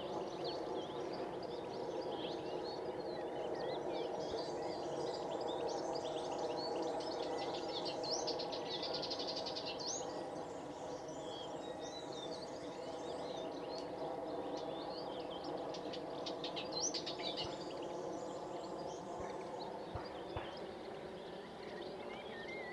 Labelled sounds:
Western Olivaceous Warbler (Iduna opaca)
- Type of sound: song